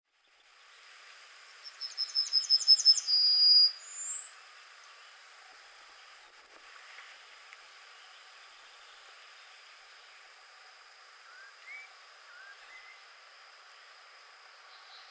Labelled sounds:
Yellowhammer (Emberiza citrinella)
- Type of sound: song
- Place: Gmina Dzierzgowo, mławski, mazowieckie, Poland
- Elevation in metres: 160
- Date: 2016-05-22 09:30